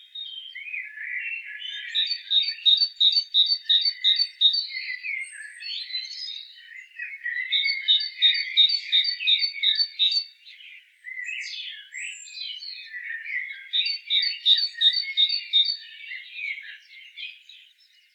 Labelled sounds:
Great Tit (Parus major)
- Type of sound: song